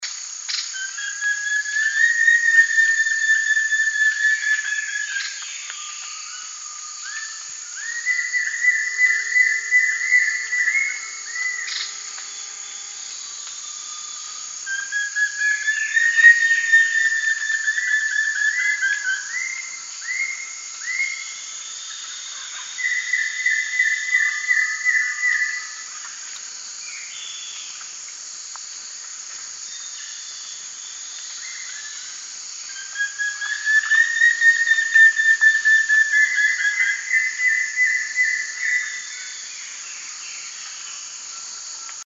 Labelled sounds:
Rufous-fronted Antthrush (Formicarius rufifrons)
- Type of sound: song
- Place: Manu Wildlife Centre, Madre de Dios, Peru
- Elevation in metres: 260
- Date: 2003-05-21 08:00